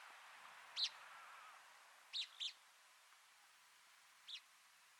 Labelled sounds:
Richard's Pipit (Anthus richardi)
- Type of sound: flight call
- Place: Cosqueville, Manche, Normandie, France
- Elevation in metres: 0
- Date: 2018-10-17 17:30